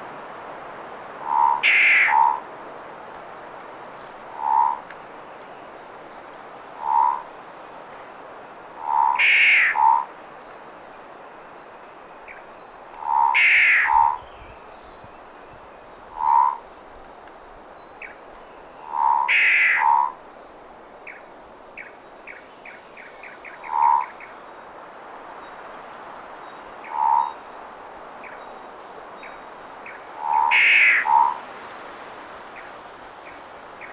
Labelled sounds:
Tropical Boubou (Laniarius major)